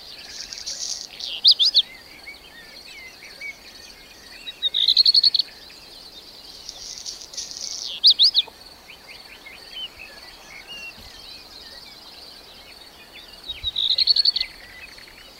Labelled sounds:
Black Redstart (Phoenicurus ochruros)
- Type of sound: song